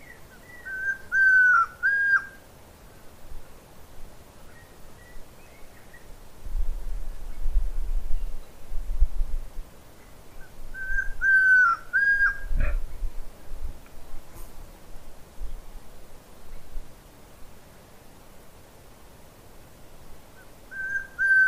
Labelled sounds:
Chestnut-crowned Antpitta (Grallaria ruficapilla)
- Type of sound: song
- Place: Yanayacu Biol. Stat., Cosanga, Provincia de Napo, Ecuador
- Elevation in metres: 2100
- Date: 2009-11-02 14:30